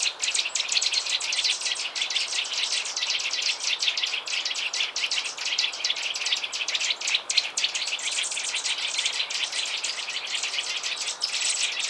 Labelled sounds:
Eurasian Nuthatch (Sitta europaea)